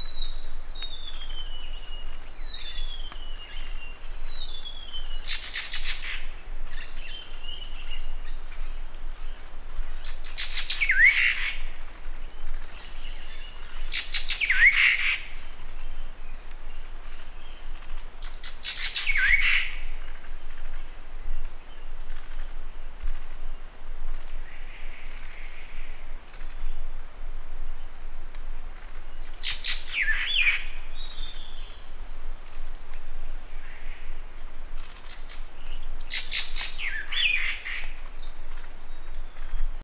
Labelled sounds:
Malia (Malia grata)
- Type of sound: call